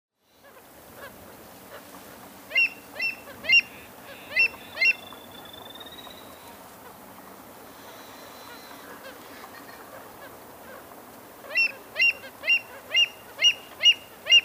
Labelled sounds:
American Avocet (Recurvirostra americana)
- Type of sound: call
- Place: Cheyenne Bottoms, Barton County, Kansas, United States
- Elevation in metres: 550
- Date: 2015-05-24 13:47
- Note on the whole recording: one of a pair did most of the calling contact calls in background are also from avocets as there were a number of them spread-out in the shallow water